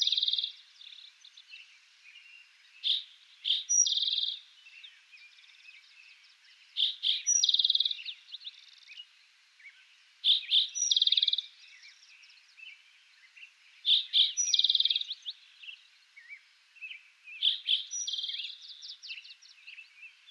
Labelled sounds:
Spotted Towhee (Pipilo maculatus)
- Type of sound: song